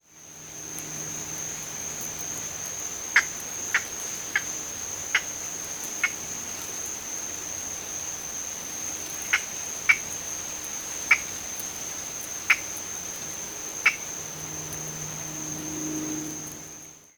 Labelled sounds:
Little Bittern (Ixobrychus minutus)
- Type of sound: call
- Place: Marjal dels Moros (Sagunt), Valencia, Comunidad Valenciana, Spain
- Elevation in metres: 0
- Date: 2020-06-26 09:46
- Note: Grabado en un carrizal denso sobre aguas someras